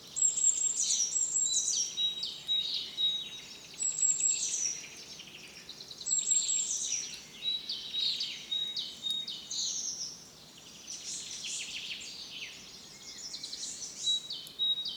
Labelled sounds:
Great Tit (Parus major)
- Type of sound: song